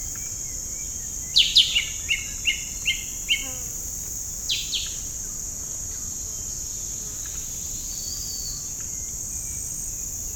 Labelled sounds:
Lesser Green Leafbird (Chloropsis cyanopogon)
- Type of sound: call